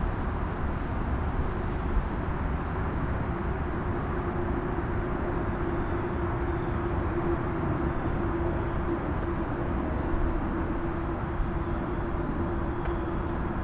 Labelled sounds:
Anaxipha exigua
- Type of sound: calling song